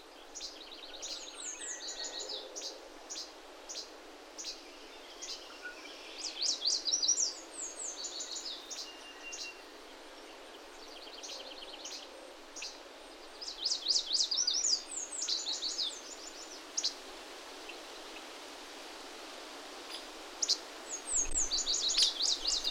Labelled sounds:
American Yellow Warbler (Setophaga aestiva)